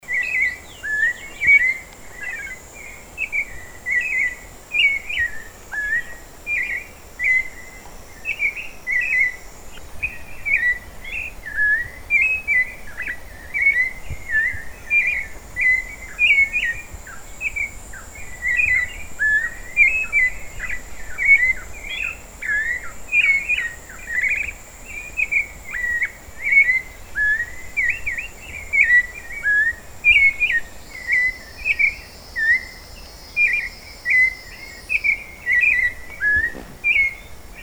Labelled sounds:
Pale-vented Thrush (Turdus obsoletus)
- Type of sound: song
- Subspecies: obsoletus
- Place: El Copé, Coclé, Panama
- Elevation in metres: 750
- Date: 2015-06-12 18:30